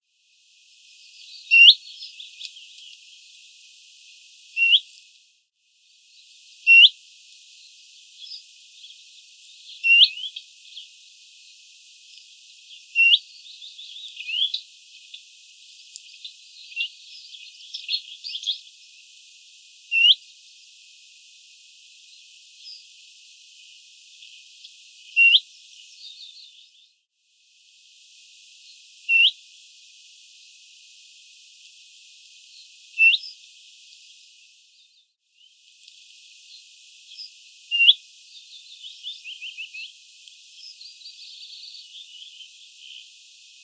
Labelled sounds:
Willow Warbler (Phylloscopus trochilus)
- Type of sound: call
- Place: Angelteich Ruesdorfer Moor, Heide, Schleswig-Holstein, Germany
- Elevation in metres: 0
- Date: 2013-05-24 17:38
- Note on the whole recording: In former bogland with ponds, ditches, shrubs and meadows